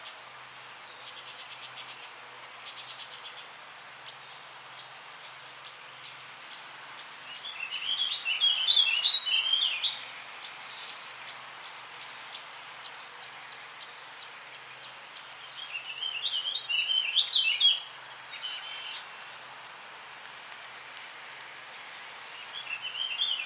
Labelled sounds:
Warbling Vireo (Vireo gilvus)
- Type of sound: song